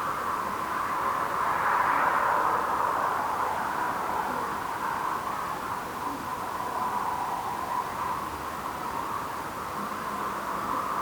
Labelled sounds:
Tawny Owl (Strix aluco)
- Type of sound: song